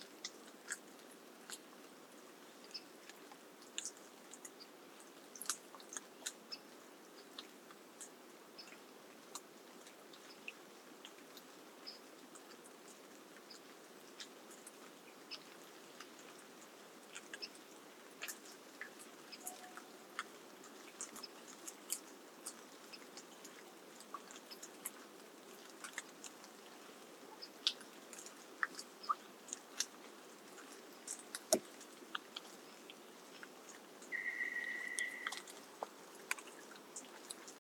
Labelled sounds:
European Green Woodpecker (Picus viridis)
- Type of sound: call